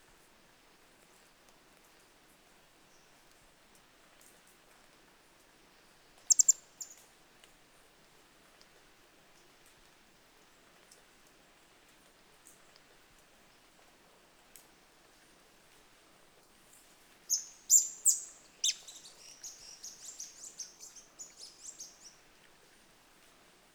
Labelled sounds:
Orange-crested Flycatcher (Myiophobus phoenicomitra)